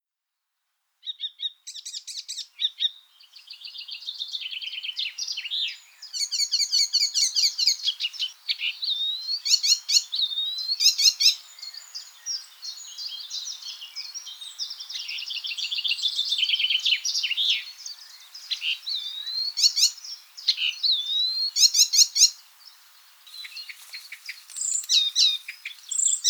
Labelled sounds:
Icterine Warbler (Hippolais icterina)
- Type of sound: imitation, song
- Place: Ten Boer, Ten Boer, Groningen, Netherlands
- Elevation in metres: 0
- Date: 2020-06-05 08:51